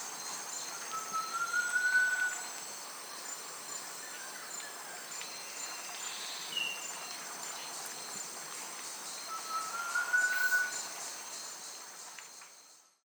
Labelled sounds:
Thicket Antpitta (Hylopezus dives)
- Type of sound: song